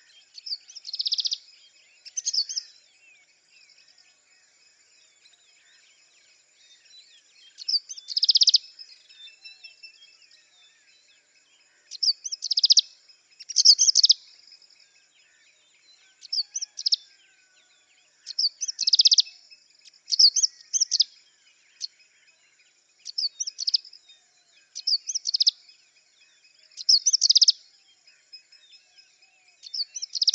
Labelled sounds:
Grey-breasted Prinia (Prinia hodgsonii)
- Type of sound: song